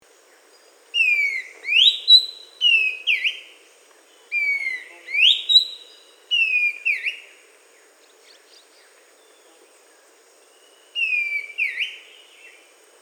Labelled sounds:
Varzea Schiffornis (Schiffornis major)
- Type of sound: song
- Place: Cristalino Jungle Lodge, MT, Brazil
- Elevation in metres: 250
- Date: 2009-09-07 08:30